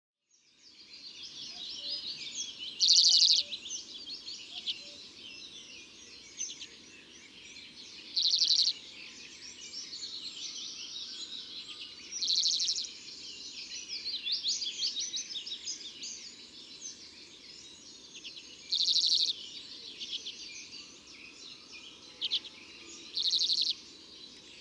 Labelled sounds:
Lesser Redpoll (Acanthis cabaret)
- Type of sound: song
- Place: Drongengoedbos, Ursel, Oost-Vlaanderen, Belgium
- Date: 2011-04-23